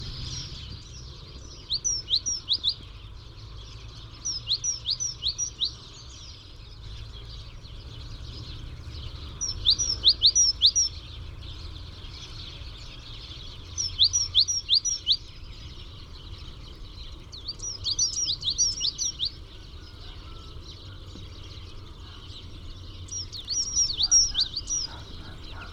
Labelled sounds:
Coal Tit (Periparus ater)
- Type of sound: call
- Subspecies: britannicus
- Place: Ryedale District (near Helperthorpe), North Yorkshire, England, United Kingdom
- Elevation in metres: 80
- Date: 2009-02-03